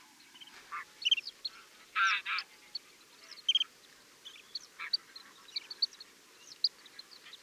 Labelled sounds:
Lesser Sand Plover (Charadrius mongolus)
- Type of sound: flight call
- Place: Zavkhan, Uvs, Mongolia
- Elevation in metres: 1100
- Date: 2022-09-06 07:30
- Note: Should be quite rare there, but visual criteria fitting Lesser Sand Plover better than Greater Sand Plover